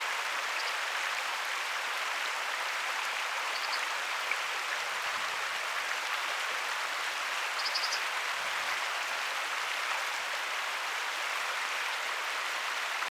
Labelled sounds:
American Dipper (Cinclus mexicanus)
- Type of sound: call
- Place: Little Belt Mountains, Dry Wolf Creek area, Judith Basin County, Montana, United States
- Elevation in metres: 1700
- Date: 2017-04-01 14:01